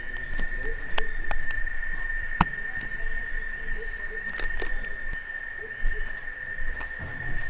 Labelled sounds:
Lesson's Motmot (Momotus lessonii)
- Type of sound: call
- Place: Bosque del Rio Tigre Lodge, Osa Peninsula, Costa Rica
- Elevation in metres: 80
- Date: 2020-03-05 06:30